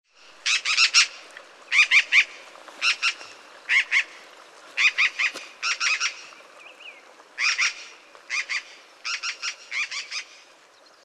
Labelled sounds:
Black-rumped Magpie (Pica bottanensis)